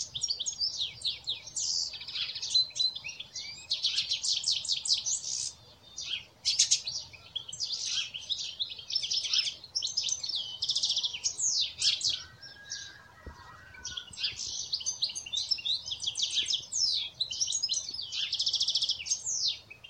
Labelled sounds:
European Goldfinch (Carduelis carduelis)
- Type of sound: song